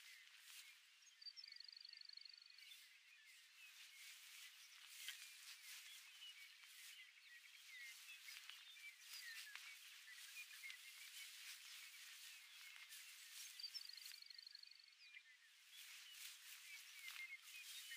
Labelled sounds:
Baird's Sparrow (Centronyx bairdii)
- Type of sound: song
- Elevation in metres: 1819
- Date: 2016-05-19 7:07